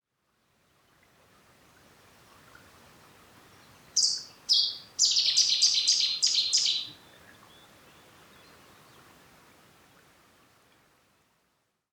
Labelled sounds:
Cetti's Warbler (Cettia cetti)
- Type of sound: song
- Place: Entroncamento da Ribeira da Assêca e Pego do Inferno, Tavira, Faro, Portugal
- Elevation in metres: 10
- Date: 2022-02-06 10:16